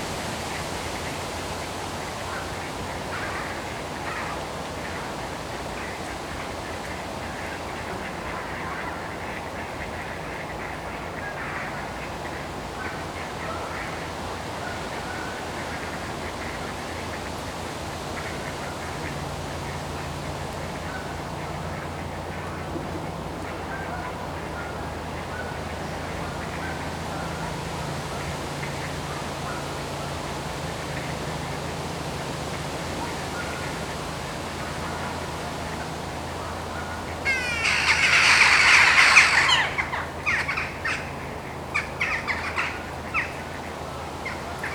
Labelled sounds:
Western Jackdaw (Coloeus monedula)